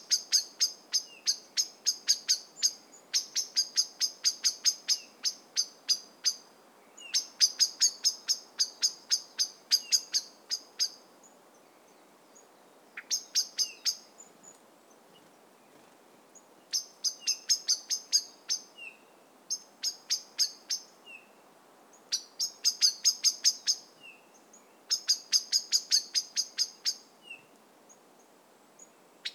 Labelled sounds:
Common Blackbird (Turdus merula)